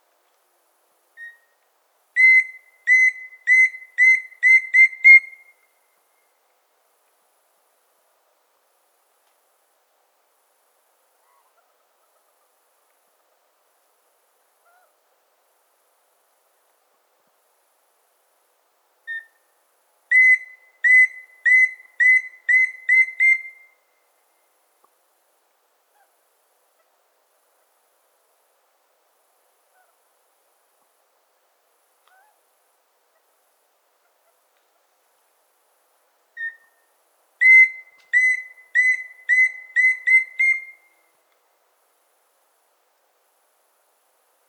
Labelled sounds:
Chestnut-naped Antpitta (Grallaria nuchalis)
- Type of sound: song
- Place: Boquerón de la Línea, Límite Quindío - Tolima, Colombia
- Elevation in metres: 3500
- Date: 2020-08-08 14:00